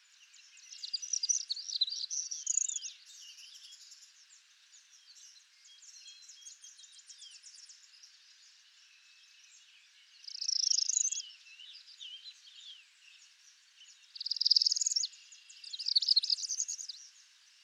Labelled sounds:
Northern Parula (Setophaga americana)